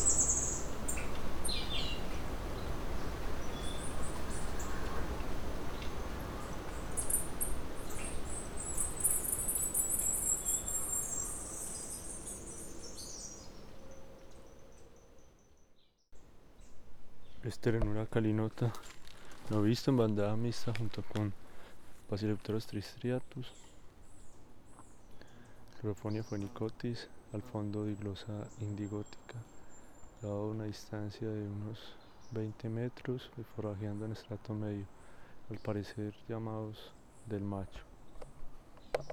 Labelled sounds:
Rufous-rumped Antwren (Euchrepomis callinota)
- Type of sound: song